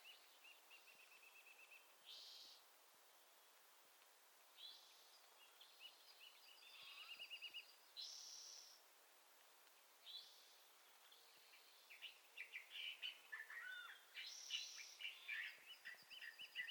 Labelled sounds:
Wrentit (Chamaea fasciata)
- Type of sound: song